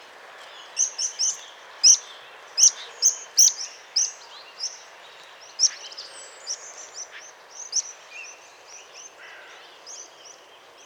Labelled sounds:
Water Pipit (Anthus spinoletta)
- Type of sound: flight call
- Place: Gif-sur-Yvette, Essonne, Île-de-France, France
- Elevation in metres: 70
- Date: 2021-01-07 08:00